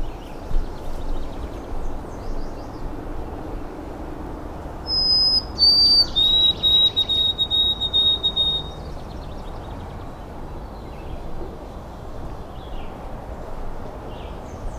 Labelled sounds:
White-throated Sparrow (Zonotrichia albicollis)
- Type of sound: song